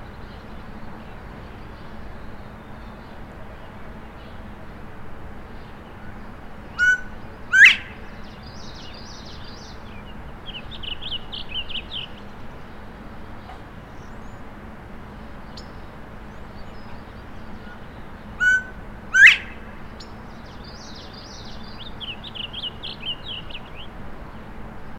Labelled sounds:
Northern Bobwhite (Colinus virginianus)
- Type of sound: song